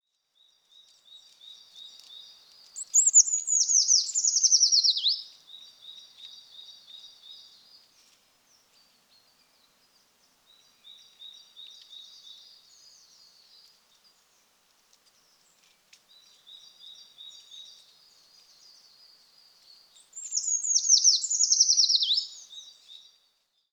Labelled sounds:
Eurasian Treecreeper (Certhia familiaris)
- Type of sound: song
- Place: Sanders Gammelskog, Falun Municipality, Dalarnas län, Sweden
- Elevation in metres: 200
- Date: 2021-03-13 11:30